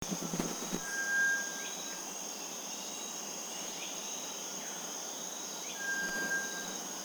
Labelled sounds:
Cinereous Tinamou (Crypturellus cinereus)
- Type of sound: song
- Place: Cujubim, Rondônia, Brazil
- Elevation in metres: 110
- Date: 2014-11-13 06:00
- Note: FCF1144 - Fonoteca Casa da Floresta